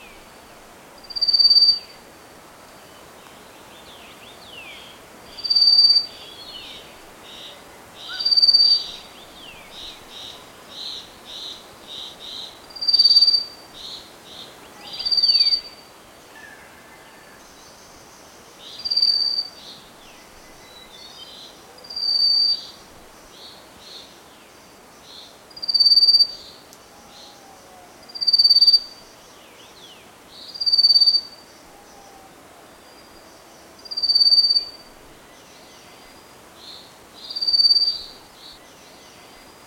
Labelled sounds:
Rufous-faced Warbler (Abroscopus albogularis)
- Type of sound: song
- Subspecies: fulvifacies
- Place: Xitou Education Area, Lugu Township, Nantou County, Taiwan Province, Taiwan
- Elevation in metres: 1100
- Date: 1983-03-27 08:20